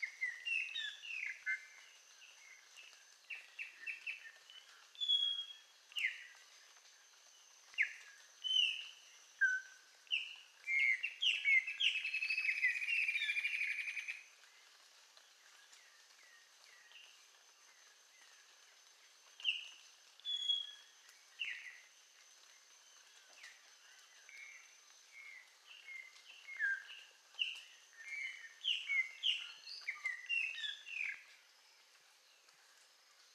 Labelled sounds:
Straight-billed Woodcreeper (Dendroplex picus)